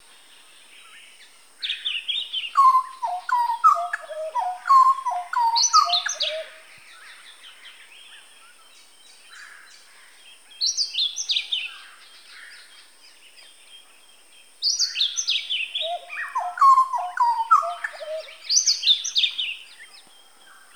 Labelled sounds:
Lemon-bellied Flyrobin (Microeca flavigaster)
- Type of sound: song
- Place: Wayau, Indonesia
- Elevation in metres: 8
- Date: 2019-08-29 07:46